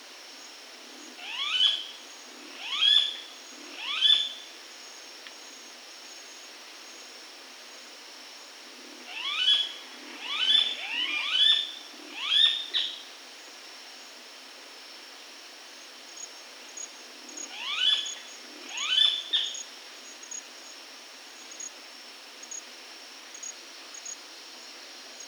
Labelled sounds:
Blackish Rail (Pardirallus nigricans)
- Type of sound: song